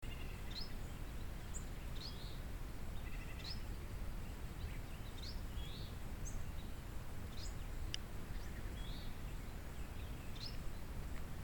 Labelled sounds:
American Dusky Flycatcher (Empidonax oberholseri)
- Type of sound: song
- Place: FR 18, Santa Fe Nat'l Forest, San Miguel County, New Mexico, United States
- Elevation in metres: 2400
- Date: 2016-07-25 06:00